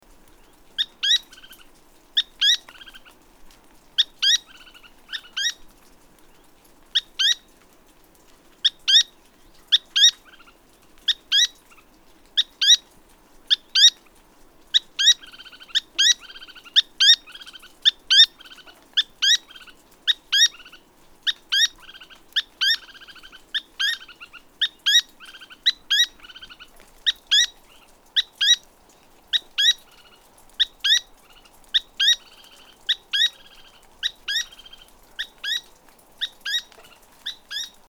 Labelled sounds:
Apurimac Spinetail (Synallaxis courseni)
- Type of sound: song
- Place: Bosque Ampay, Apurimac, Peru
- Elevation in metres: 3200
- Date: 2011-03-26 09:00